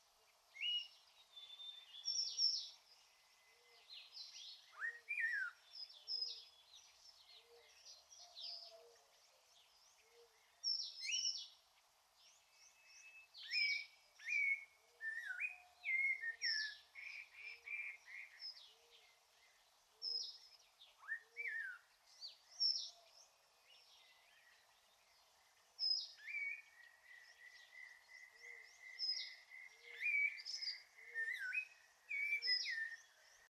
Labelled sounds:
Grey-sided Laughingthrush (Pterorhinus caerulatus)